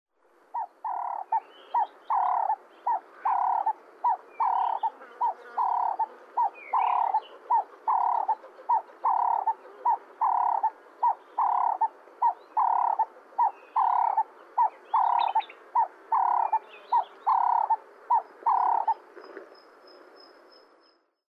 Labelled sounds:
Ring-necked Dove (Streptopelia capicola)
- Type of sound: song
- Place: South of Swellendam, Western Cape, South Africa
- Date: 2017-09-28 16:00